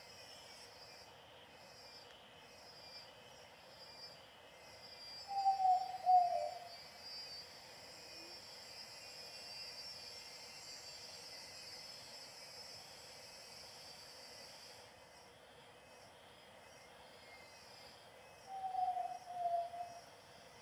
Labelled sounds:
Yellow-legged Tinamou (Crypturellus noctivagus)
- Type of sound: song
- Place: PE Rio Doce, Marliéria, Minas Gerais, Brazil
- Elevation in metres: 550
- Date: 2024-02-17 12:30